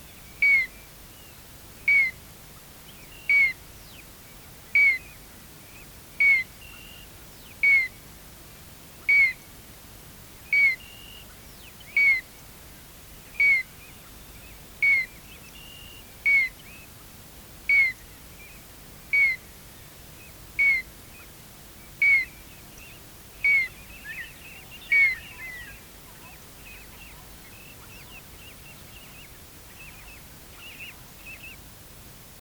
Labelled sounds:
Collared Crescentchest (Melanopareia torquata)
- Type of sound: song